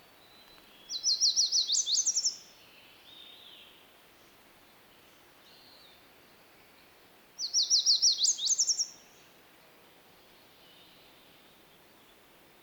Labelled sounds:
American Yellow Warbler (Setophaga aestiva)
- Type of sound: song
- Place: Domano Park, Canada
- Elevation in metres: 600
- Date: 2022-06-12 06:00